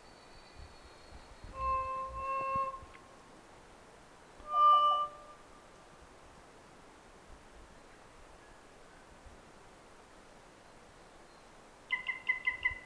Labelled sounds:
North Island Kokako (Callaeas wilsoni)